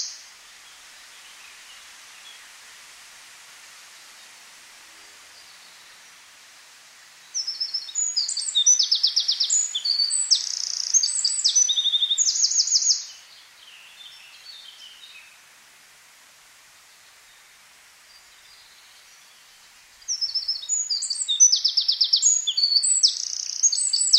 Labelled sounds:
Eurasian Wren (Troglodytes troglodytes)
- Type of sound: song